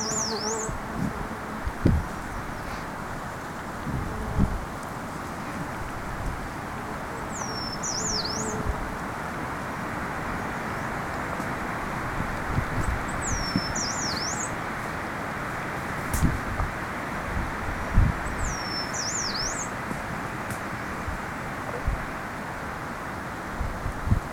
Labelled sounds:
Yellow-browed Warbler (Phylloscopus inornatus)
- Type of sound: song